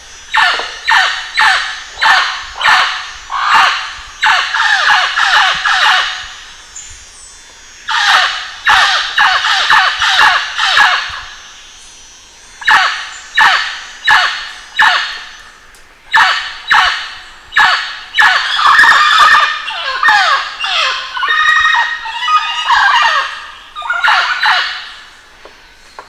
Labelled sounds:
Southern Mealy Amazon (Amazona farinosa)
- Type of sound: call
- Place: Caracaraí, Roraima, Brazil
- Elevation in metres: 100
- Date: 2016-01-19 07:30